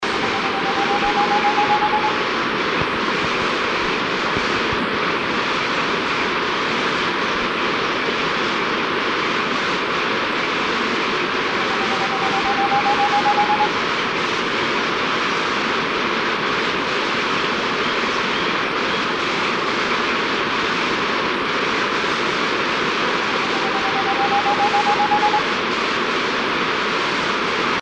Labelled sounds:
Moustached Antpitta (Grallaria alleni)
- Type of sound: song
- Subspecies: andaquiensis
- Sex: male
- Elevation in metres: 2150
- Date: 1992-10-09